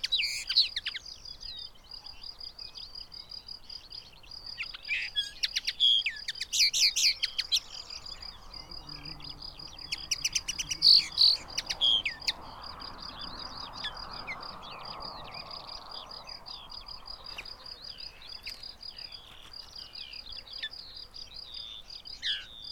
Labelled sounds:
Common Linnet (Linaria cannabina)
- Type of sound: song